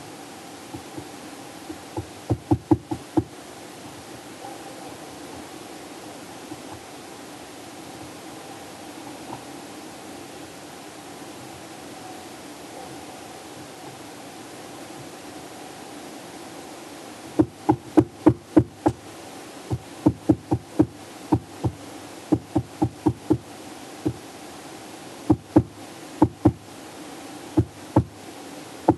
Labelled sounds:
Black Woodpecker (Dryocopus martius)
- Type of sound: drumming